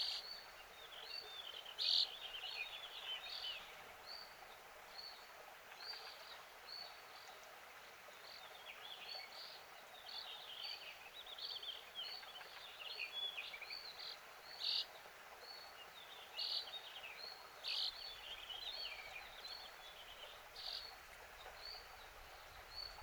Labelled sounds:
Blue Rock Thrush (Monticola solitarius)